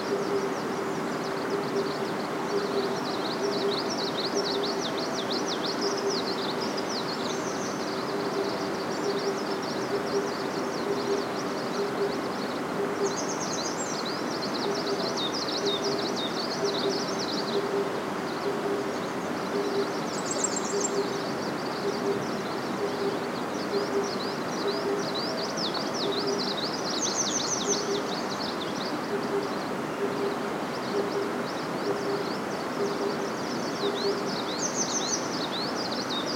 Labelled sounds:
Oriental Cuckoo (Cuculus optatus)
- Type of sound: song